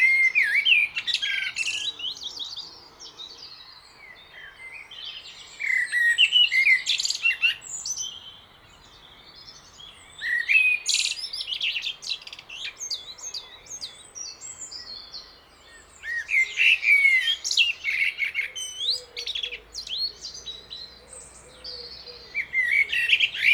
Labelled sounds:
Common Blackbird (Turdus merula)